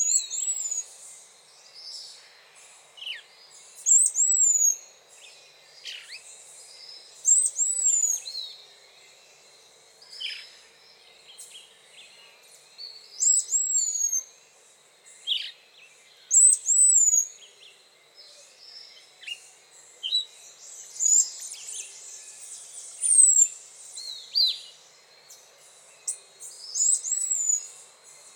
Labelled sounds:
Scaly-breasted Thrasher (Allenia fusca)